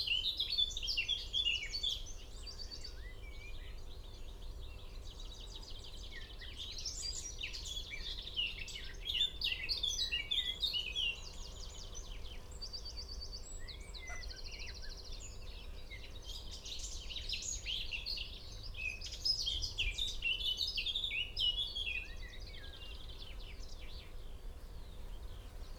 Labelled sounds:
Eurasian Blackcap (Sylvia atricapilla)
- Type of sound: song